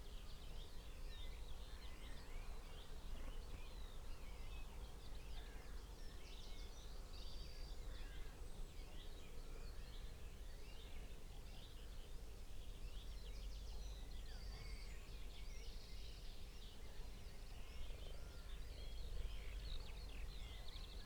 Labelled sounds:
Willow Warbler (Phylloscopus trochilus)